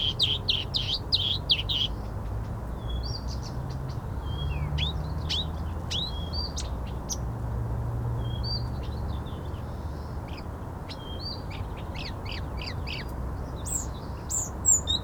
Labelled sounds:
Marsh Warbler (Acrocephalus palustris)
- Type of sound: song